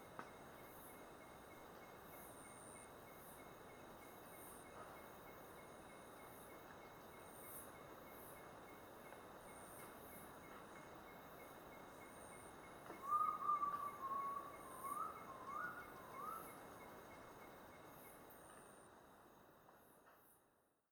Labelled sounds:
Oriental Bay Owl (Phodilus badius)
- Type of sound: song